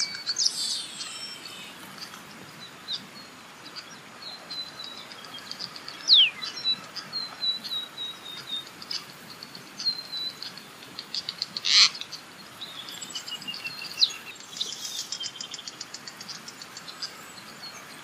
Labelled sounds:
Wren-like Rushbird (Phleocryptes melanops)
- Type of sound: song